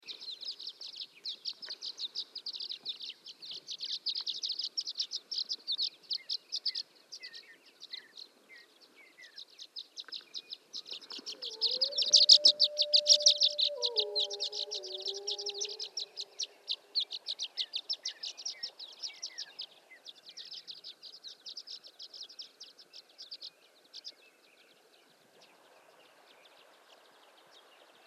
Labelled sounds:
Violet-green Swallow (Tachycineta thalassina)
- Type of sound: dawn song
- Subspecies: thalassina
- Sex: male
- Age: adult
- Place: Hannagan Meadow region, Greenlee County, Arizona, United States
- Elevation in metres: 2700
- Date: 2019-05-31 04:23
- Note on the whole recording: in overhead dawn song flight; Aker Lake; interval shortened at 0:46 by three minutes and at 2:40 by one minute; interval shortened at 4:23, 3-4 birds involved, as low as 5 m off the ground, mostly 10-15 m up, rapid flight, circles, different directions; interval shortened at 7:41 for more from 4:50 a.m., 3-15 m up in rapid, circular flights near nest trees (good segment); again at 8:29 for a different bird from after 7:41 (but all of this involves the same small colony); variable recording (A-C), generally better in the second half